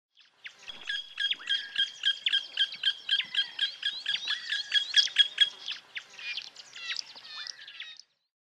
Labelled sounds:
Nubian Woodpecker (Campethera nubica)
- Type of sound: call
- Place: South of Yabello, Ethiopia
- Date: 2015-12-15 8:30